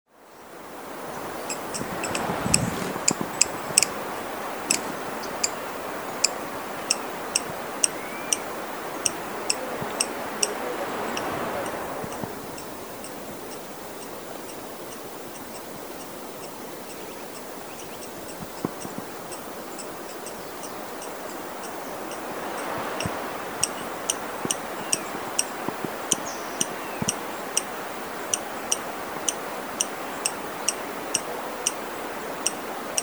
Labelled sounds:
Purple-throated Sunangel (Heliangelus viola)
- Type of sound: call
- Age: adult
- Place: Cerro Tomagato, Zaruma, El Oro, Ecuador
- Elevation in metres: 2500
- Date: 2019-08-10 10:30